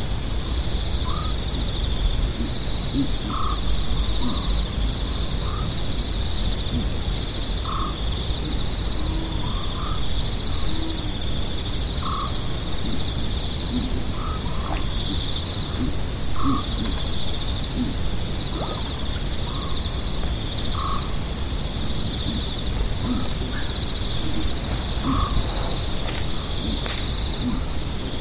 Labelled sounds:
African Scops Owl (Otus senegalensis)
- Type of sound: call